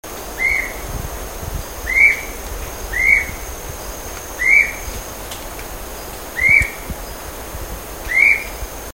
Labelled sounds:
White-fronted Manakin (Lepidothrix serena)
- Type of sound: call
- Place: Tafelberg, Suriname
- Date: 2005-03-25